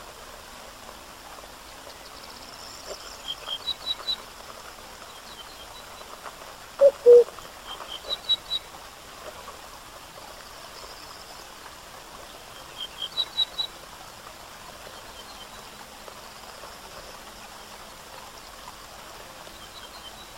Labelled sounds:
Common Cuckoo (Cuculus canorus)
- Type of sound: song